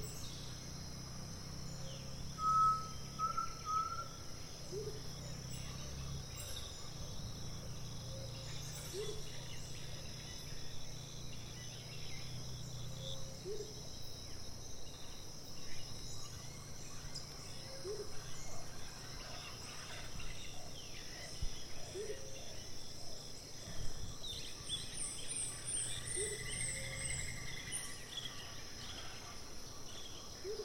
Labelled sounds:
Cinnamon-throated Woodcreeper (Dendrexetastes rufigula)
- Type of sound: song